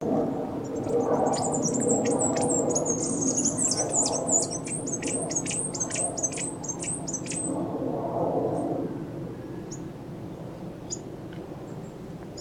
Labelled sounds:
Blue-capped Tanager (Sporathraupis cyanocephala)
- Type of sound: song
- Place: Parque Natural Chicaque, Colombia
- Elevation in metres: 2100
- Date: 2016-04-01 07:00